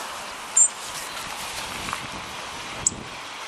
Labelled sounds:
European Robin (Erithacus rubecula)
- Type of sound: call
- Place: Ploubazlanec, Côtes-d'Armor, Bretagne, France
- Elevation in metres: 10
- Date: 2020-09-30 11:00